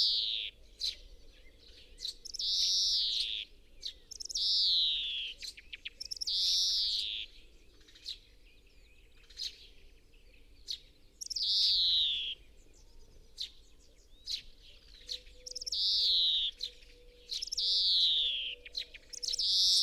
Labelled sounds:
European Greenfinch (Chloris chloris)
- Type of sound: call